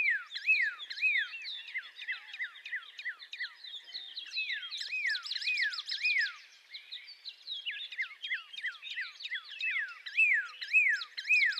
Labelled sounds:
Pyrrhuloxia (Cardinalis sinuatus)
- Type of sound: song